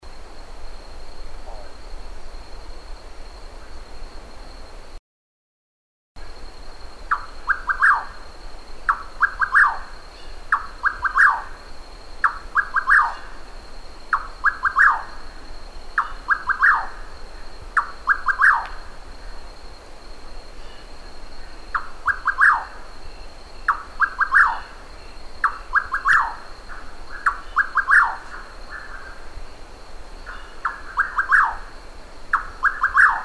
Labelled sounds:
Rufous Nightjar (Antrostomus rufus)
- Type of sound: song
- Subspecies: rutilus
- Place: Salta: Aguas Calientes, Reserva Nacional Pizarro, Argentina
- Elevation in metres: 550
- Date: 2019-10-18 19:34
- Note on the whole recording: Gave a couple of growls before song started, the last growl taped. Sat perched upright in canopy of leafless tree while singing, repeatedly making short flights for insects and returning to same perch to sing again. Other bird countersinging